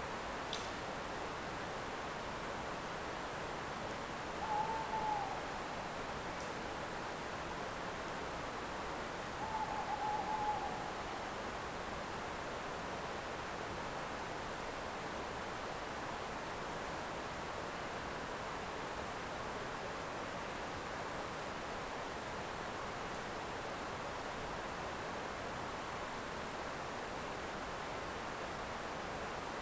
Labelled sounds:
Tawny Owl (Strix aluco)
- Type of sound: song